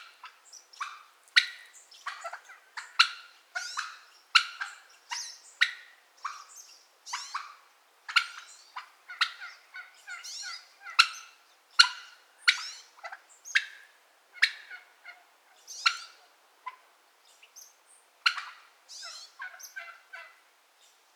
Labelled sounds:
Wild Turkey (Meleagris gallopavo)